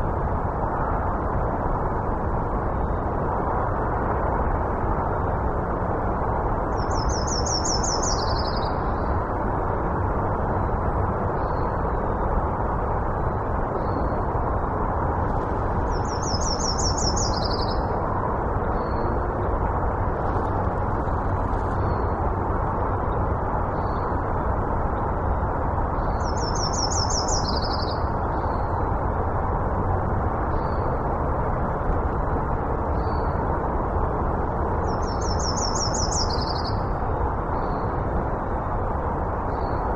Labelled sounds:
Myrtle Warbler (Setophaga coronata)
- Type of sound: song